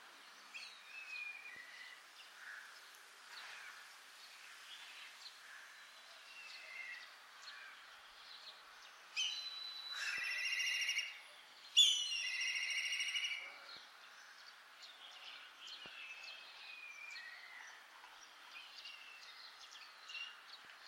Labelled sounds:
Yellow-billed Kite (Milvus aegyptius)
- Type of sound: call